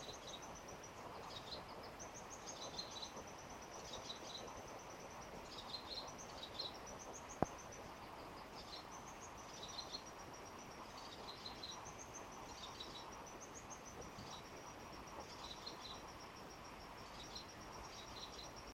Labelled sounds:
Black-chinned Yuhina (Yuhina nigrimenta)
- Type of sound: call